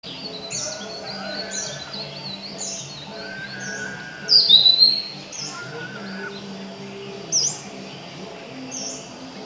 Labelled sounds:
Yellow-browed Warbler (Phylloscopus inornatus)
- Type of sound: call
- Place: Tatkon, Yamethin, Naypyidaw Union Territory, Myanmar
- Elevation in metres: 600
- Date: 2015-10-19 07:30